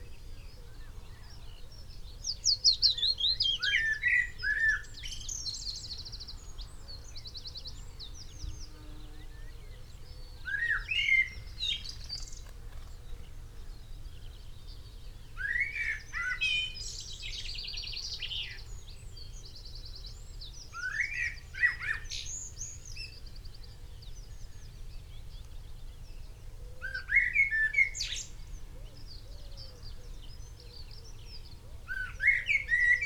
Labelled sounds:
Common Blackbird (Turdus merula)